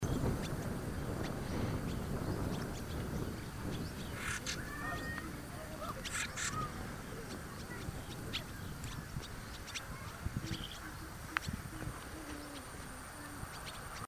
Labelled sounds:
Wire-tailed Swallow (Hirundo smithii)
- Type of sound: call
- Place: saldi pond amreli gujarat india, India
- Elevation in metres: 5
- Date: 2011-10-19